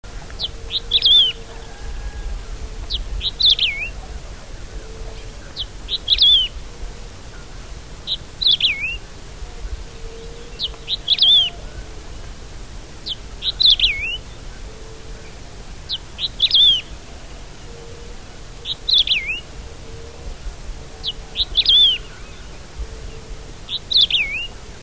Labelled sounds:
Wedge-tailed Grass Finch (Emberizoides herbicola)
- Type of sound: song
- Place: Aguará Ñu, Canindeyú, Paraguay
- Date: 1997-05-08